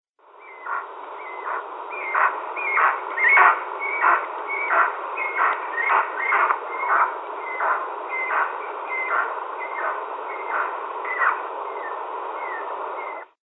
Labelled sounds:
Red-faced Guan (Penelope dabbenei)
- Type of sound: song
- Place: Los Toldos-Santa Victoria, Salta, Argentina
- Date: 1991-12-01